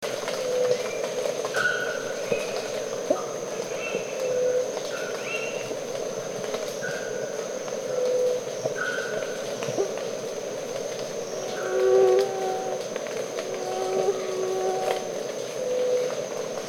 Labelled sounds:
Grey-fronted Dove (Leptotila rufaxilla)
- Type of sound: song
- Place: Sucupira - Santa Cruz Cabrália, Bahia, Brazil
- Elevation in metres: 80
- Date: 2017-09-20 07:00
- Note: FCF2308 - Fonoteca Casa da Floresta